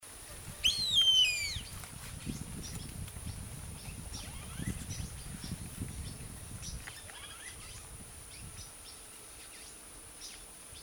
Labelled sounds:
Grey-lined Hawk (Buteo nitidus)
- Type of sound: call
- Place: Finca San Jorge, Morelia/Caquetá, Colombia
- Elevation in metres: 240
- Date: 2021-01-31 11:00